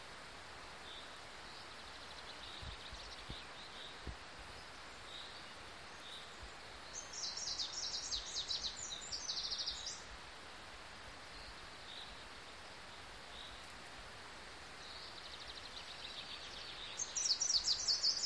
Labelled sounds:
Greenish Warbler (Phylloscopus trochiloides)
- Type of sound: song